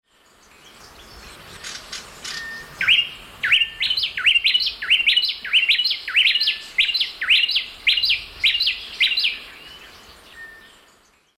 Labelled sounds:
Superciliated Wren (Cantorchilus superciliaris)
- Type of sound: song
- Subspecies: superciliaris
- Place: Guayas: Cerro Blanco, Ecuador
- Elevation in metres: 50